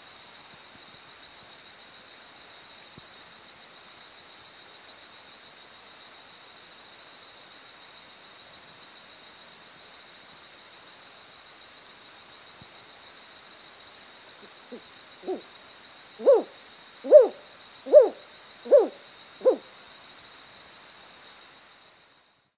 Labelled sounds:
Mottled Owl (Strix virgata)
- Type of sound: song